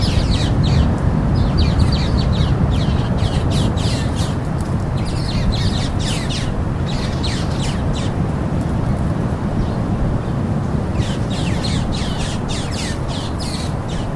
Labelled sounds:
Iago Sparrow (Passer iagoensis)
- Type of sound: call
- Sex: female, male
- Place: Farol de Barril, Tarrafal de São Nicolau, Cape Verde
- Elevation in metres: 0
- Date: 2018-03-07 12:00